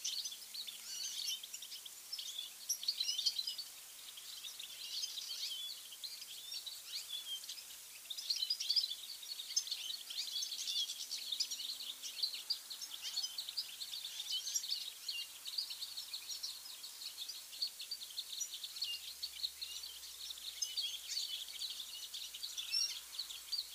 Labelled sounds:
European Goldfinch (Carduelis carduelis)